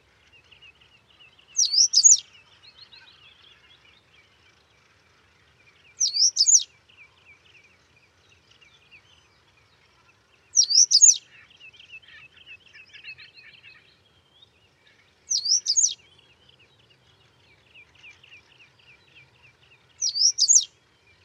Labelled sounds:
Citrine Wagtail (Motacilla citreola)
- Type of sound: song